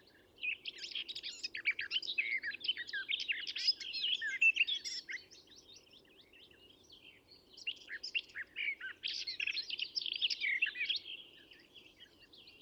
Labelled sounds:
Garden Warbler (Sylvia borin)
- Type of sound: song